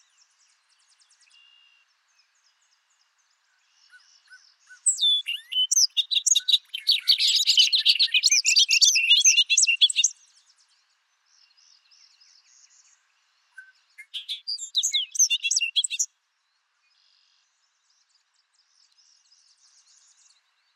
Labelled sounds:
Bobolink (Dolichonyx oryzivorus)
- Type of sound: song